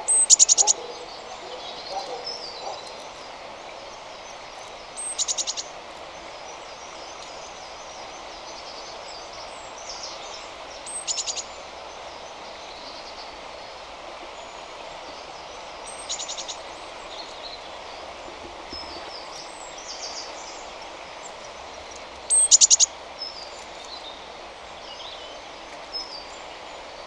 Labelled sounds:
Great Tit (Parus major)